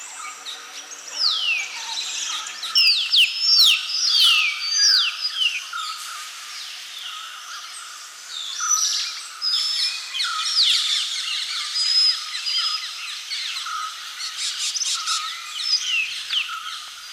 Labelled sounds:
Southern Hill Myna (Gracula indica)
- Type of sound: call, flight call
- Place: Gangawatakorale (near Kandy), Kandy, Central Province, Sri Lanka
- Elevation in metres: 550
- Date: 2007-03-16 08:30
- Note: 12 birds flying over